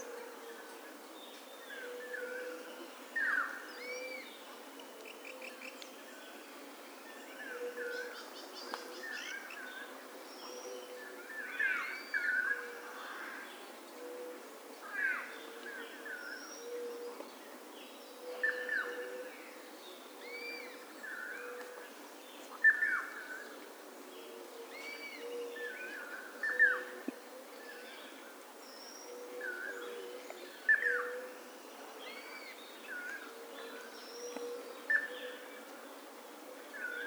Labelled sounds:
Lance-tailed Manakin (Chiroxiphia lanceolata)
- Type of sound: song